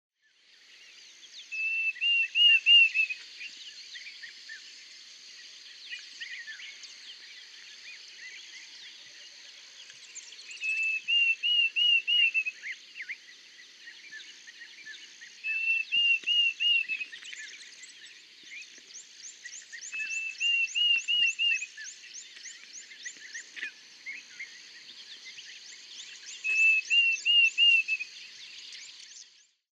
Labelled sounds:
Diederik Cuckoo (Chrysococcyx caprius)
- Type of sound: song
- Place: Muzi Pan, Kwazulu-Natal, South Africa
- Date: 2014-11-03 06:00